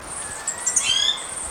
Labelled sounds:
Crimson-mantled Woodpecker (Colaptes rivolii)
- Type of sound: call
- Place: El Cajas National Recreation Area, Azuay, Ecuador
- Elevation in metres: 3150
- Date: 1993-12-28 07:00
- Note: ID certainty 100%. (Archiv. tape 24 side A track 8 seq. A)